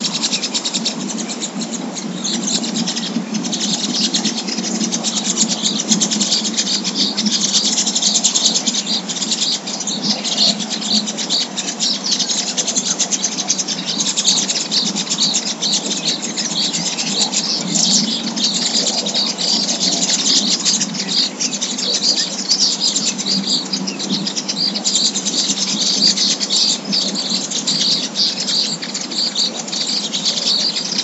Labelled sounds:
Bronze Mannikin (Spermestes cucullata)
- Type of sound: call
- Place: Durban Metro (near Outer West Durban), Durban Metro, KwaZulu-Natal, South Africa
- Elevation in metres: 600
- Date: 2014-04-18 08:00
- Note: Flock of 30 birds in a bush